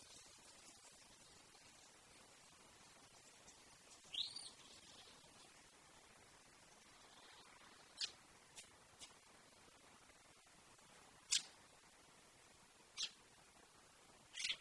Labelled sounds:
Common Starling (Sturnus vulgaris)